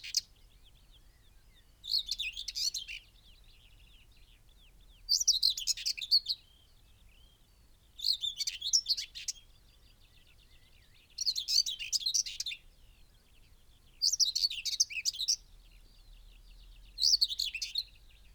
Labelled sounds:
Common Whitethroat (Curruca communis)
- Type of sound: song